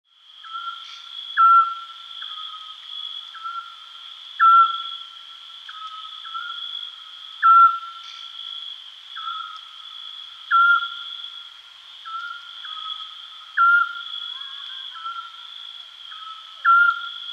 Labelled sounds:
Eurasian Scops Owl (Otus scops)
- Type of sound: song
- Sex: male
- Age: adult
- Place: Otok Ciovo, Općina Trogir, Split-Dalmatia County, Croatia
- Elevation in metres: 200
- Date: 2022-08-26 03:00
- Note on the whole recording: 3-4 males